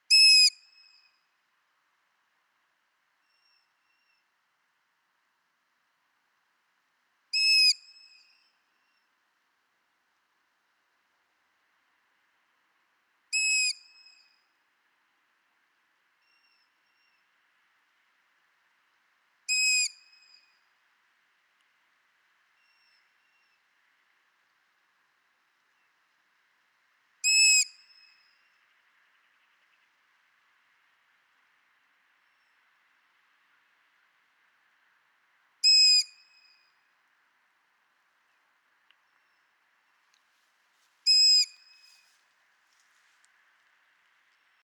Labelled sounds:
Long-eared Owl (Asio otus)
- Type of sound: begging call